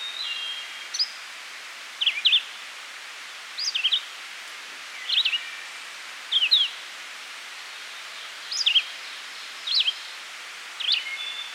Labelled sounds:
Red-eyed Vireo (Vireo olivaceus)
- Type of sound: song